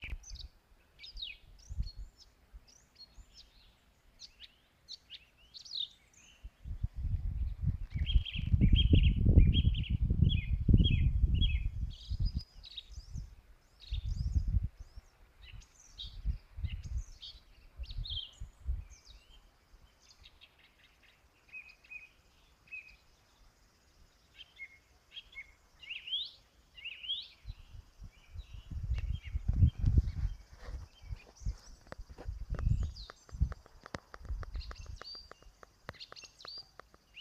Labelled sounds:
Song Thrush (Turdus philomelos)
- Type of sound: song
- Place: Lidzbark Warmiński, Poland
- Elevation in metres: 108
- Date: 2014-05-15 21:30